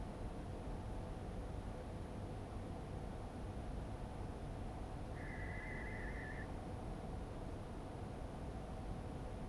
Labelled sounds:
Western Barn Owl (Tyto alba)
- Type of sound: nocturnal flight call
- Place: Bodegraven, Bodegraven-Reeuwijk, Zuid-Holland, Netherlands
- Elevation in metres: 0
- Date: 2019-09-10 01:13